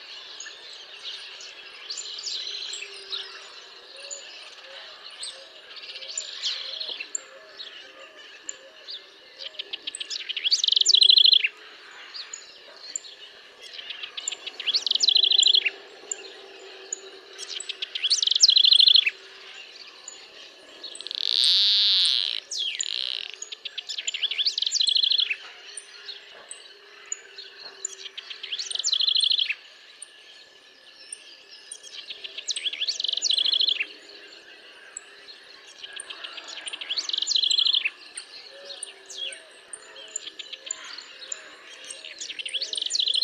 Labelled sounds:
White-tipped Plantcutter (Phytotoma rutila)
- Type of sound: song
- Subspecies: angustirostris
- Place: Reserva Paraba Frente Roja (Armonia), Departamento de Cochabamba, Bolivia
- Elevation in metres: 1500
- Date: 2021-11-20 09:13